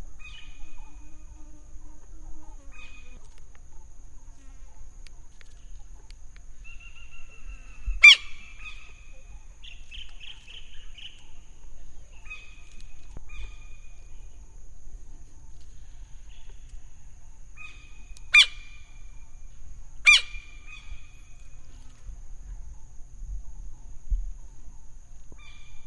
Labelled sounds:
White-bellied Woodpecker (Dryocopus javensis)
- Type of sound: call